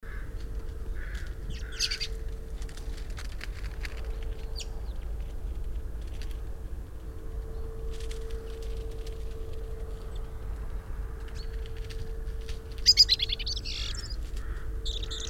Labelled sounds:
Common Blackbird (Turdus merula)
- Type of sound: alarm call, call, wing beats
- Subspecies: merula
- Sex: male
- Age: adult
- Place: Ryedale District, (near West Heslerton), North Yorkshire, England, United Kingdom
- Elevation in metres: 160
- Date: 2020-01-24 09:10